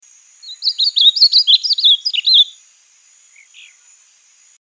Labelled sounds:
Ultramarine Grosbeak (Cyanoloxia brissonii)
- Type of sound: song
- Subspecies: minor
- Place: Sanare quarry, Lara, Venezuela
- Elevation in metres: 1100
- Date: 2009-02-20